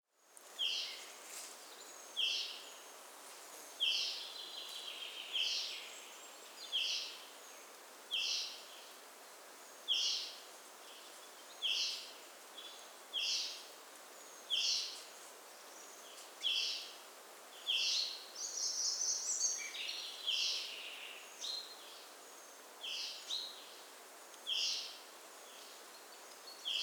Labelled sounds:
Common Chaffinch (Fringilla coelebs)
- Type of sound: call
- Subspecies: transcaspia
- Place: Makarud, Mazandaran Province, Iran
- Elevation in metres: 1400
- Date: 2022-04-19 15:30